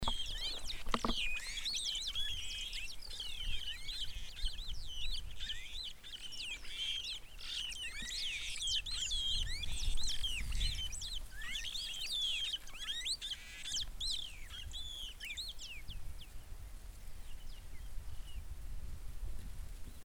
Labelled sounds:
Yellow-rumped Marshbird (Pseudoleistes guirahuro)
- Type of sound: song
- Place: Estancia La Higuera (ruta 37 - rio Aguapey), Santo Tome, Corrientes, Argentina
- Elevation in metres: 50
- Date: 2011-09-07